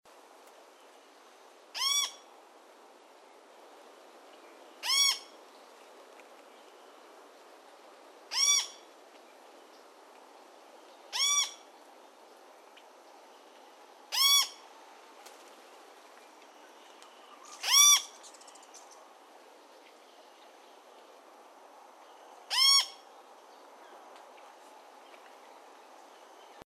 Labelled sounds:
Great Kiskadee (Pitangus sulphuratus)
- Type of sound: call
- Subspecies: texanus
- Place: Sabine Woods, Texas, United States
- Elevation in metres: 0
- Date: 2008-04-11 18:00
- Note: Natural vocalizations from a single individual as it was picking Morus fruits off branch